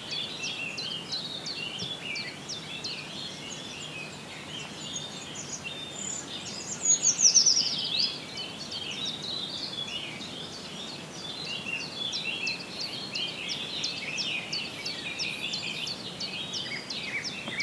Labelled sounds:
Eurasian Treecreeper (Certhia familiaris)
- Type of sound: song